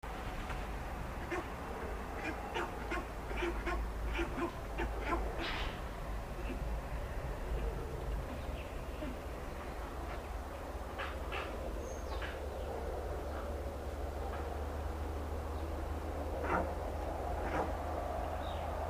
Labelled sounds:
Northern Bald Ibis (Geronticus eremita)
- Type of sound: call
- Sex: female, male
- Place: frontera, cádiz, andalucía, Spain
- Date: 2017-03-01